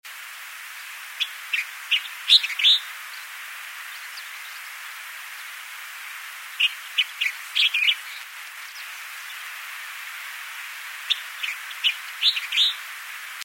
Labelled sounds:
Cape Bulbul (Pycnonotus capensis)
- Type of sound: call
- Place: Koeberg Nature Reserve, South Africa
- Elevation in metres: 20
- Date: 2010-05-28 9:47